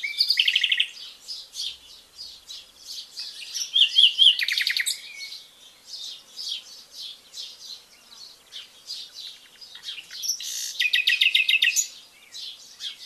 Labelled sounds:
House Sparrow (Passer domesticus)